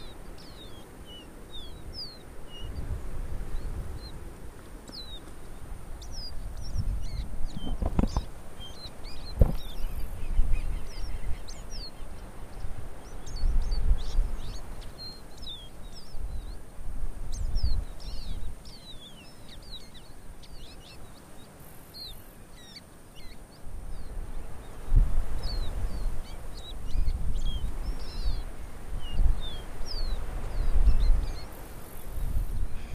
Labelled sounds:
Dark-throated Seedeater (Sporophila ruficollis)
- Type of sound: Song